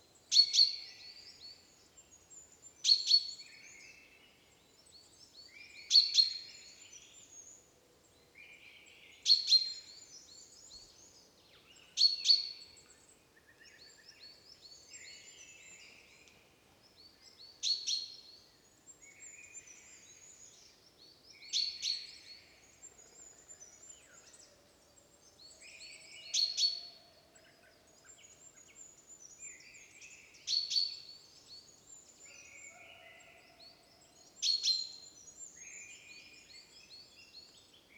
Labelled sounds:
Common Chaffinch (Fringilla coelebs)
- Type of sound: call